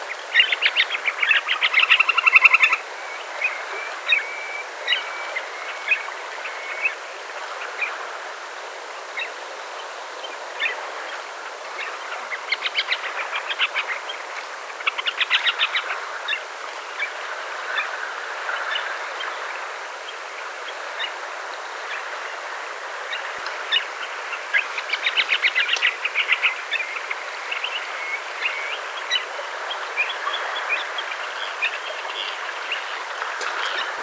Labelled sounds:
Sanderling (Calidris alba)
- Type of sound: FEEDING PAIR, call, song
- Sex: female, male
- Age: adult
- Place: Fredheim, Sassen, Svalbard, Norway
- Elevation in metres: 0
- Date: 2019-06-11 14:00